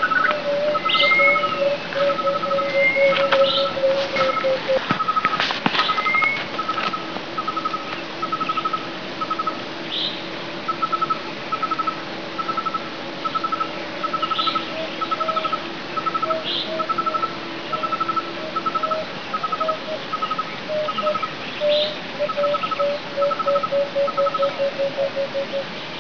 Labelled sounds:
Green Tinkerbird (Pogoniulus simplex)
- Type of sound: call